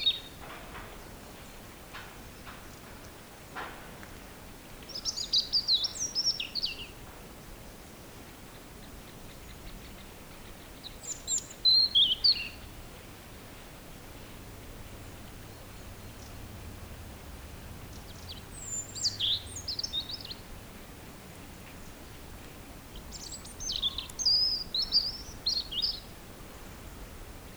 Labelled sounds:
European Robin (Erithacus rubecula)
- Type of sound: song